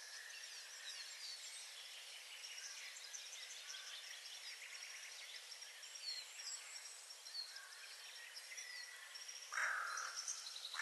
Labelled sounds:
Greater Spotted Eagle (Clanga clanga)
- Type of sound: call